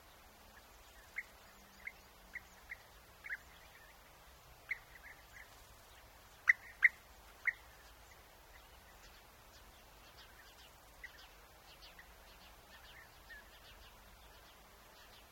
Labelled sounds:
European Bee-eater (Merops apiaster)